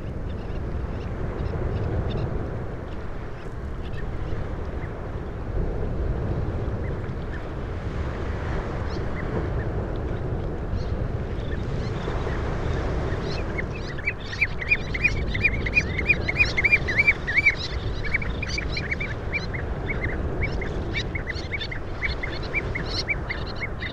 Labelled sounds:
Common Ringed Plover (Charadrius hiaticula)